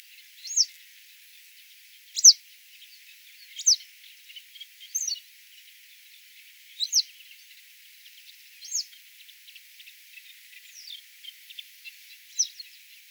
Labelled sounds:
Western Yellow Wagtail (Motacilla flava)
- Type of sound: flight call
- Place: Brandenburg (near Havelsee), Brandenburg, Germany
- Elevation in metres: 30
- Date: 2017-06-21 11:00